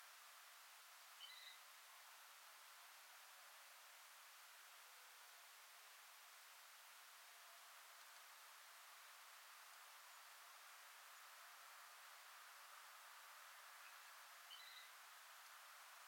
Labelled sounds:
Little Grebe (Tachybaptus ruficollis)
- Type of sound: nocturnal flight call
- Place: Salamanca city, Spain
- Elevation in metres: 800
- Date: 2020-03-21 00:00